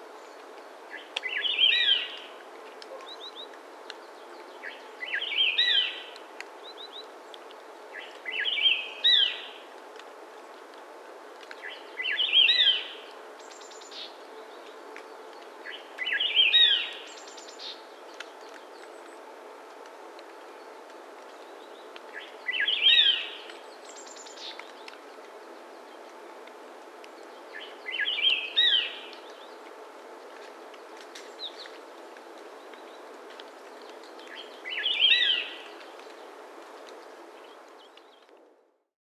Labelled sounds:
Variegated Laughingthrush (Trochalopteron variegatum)
- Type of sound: song